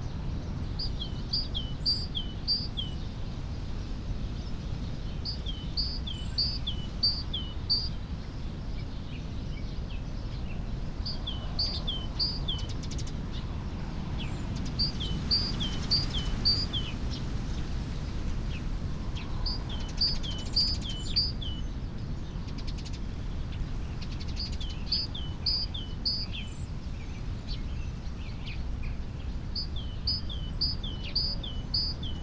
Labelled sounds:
Great Tit (Parus major)